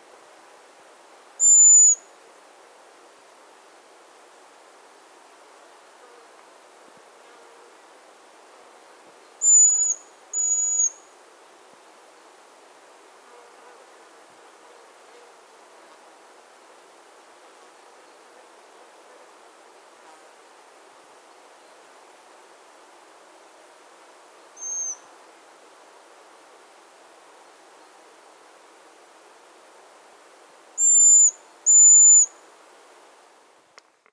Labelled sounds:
Eurasian Pygmy Owl (Glaucidium passerinum)
- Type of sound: call